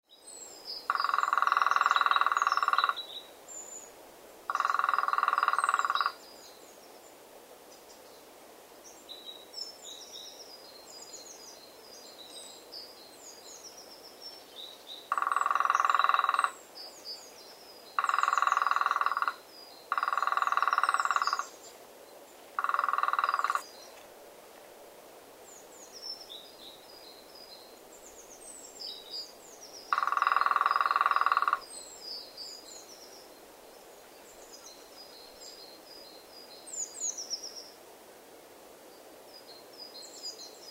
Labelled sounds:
Lesser Spotted Woodpecker (Dryobates minor)
- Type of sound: Drumming
- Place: Vogelbos O, Meijendel, Wassenaar, ZH, Netherlands
- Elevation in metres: 3
- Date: 2012-02-20 10:10
- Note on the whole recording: Male drumming and tapping on dead oak branch. [52.128, 4.328]